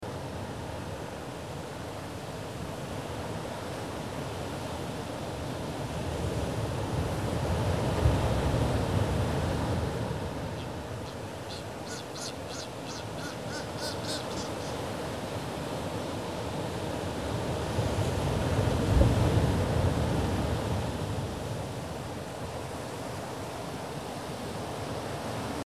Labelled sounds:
Blue-footed Booby (Sula nebouxii)
- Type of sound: call
- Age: adult
- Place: San Cristóbal Island, San Cristobal, Islas Galápagos, Ecuador
- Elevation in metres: 340
- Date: 2019-02-18 12:00
- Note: Blue Footed Booby recorded by me